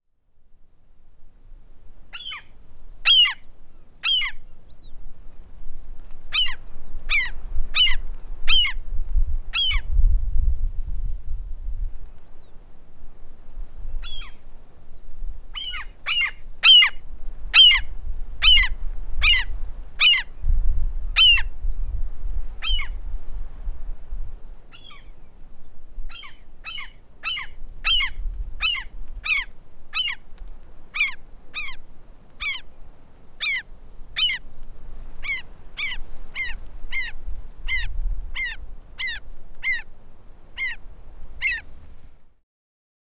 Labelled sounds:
Short-billed Gull (Larus brachyrhynchus)
- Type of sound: alarm call
- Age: adult
- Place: South of Countil, Nome, Alaska, United States
- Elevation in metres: 40
- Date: 2021-06-25 13:46
- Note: Calling in flight; seemed to be alarm calls given near a nest